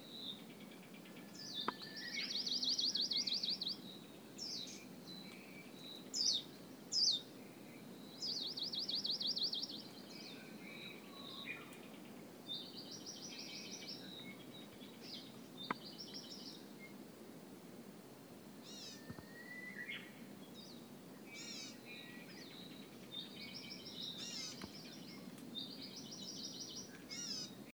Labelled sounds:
Oahu Amakihi (Chlorodrepanis flava)
- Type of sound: song